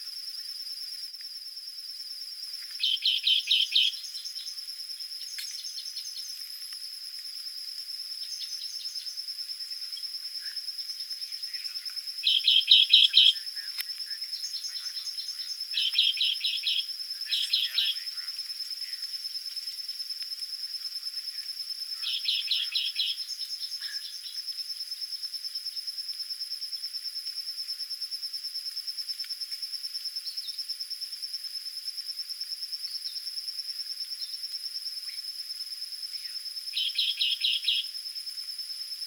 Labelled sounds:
Small Ground Finch (Geospiza fuliginosa)
- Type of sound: call